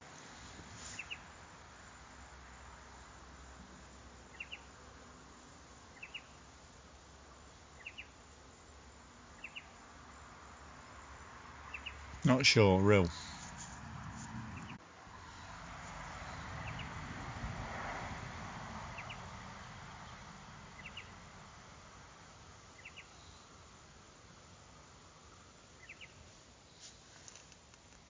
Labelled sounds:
Striated Pardalote (Pardalotus striatus)
- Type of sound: call
- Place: Phillip Island (near Ventnor), Bass Coast Shire, Victoria, Australia
- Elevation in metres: 20
- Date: 2018-09-26 14:00
- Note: I thought maybe a Pardalote, but can't find a match